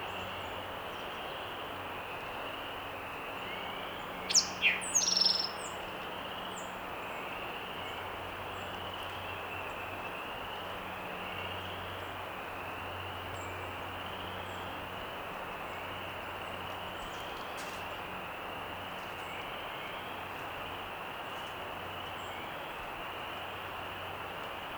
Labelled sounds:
Eastern Towhee (Pipilo erythrophthalmus)
- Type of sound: song